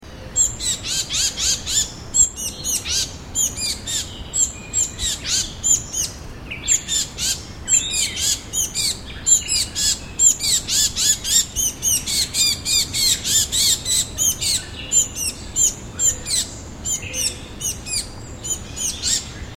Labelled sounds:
Tufted Titmouse (Baeolophus bicolor)
- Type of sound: call
- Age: juvenile
- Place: Huntingdon Valley, PA, United States
- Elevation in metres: 50
- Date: 2009-07-11